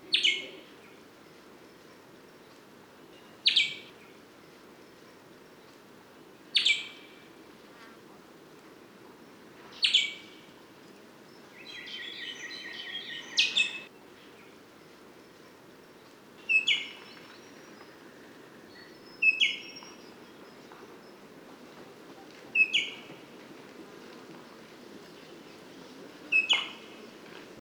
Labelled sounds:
Crescent Honeyeater (Phylidonyris pyrrhopterus)